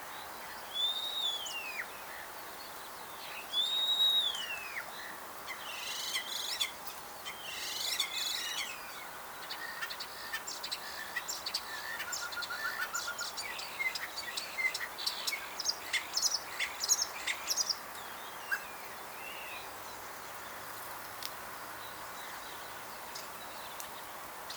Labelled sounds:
Common Starling (Sturnus vulgaris)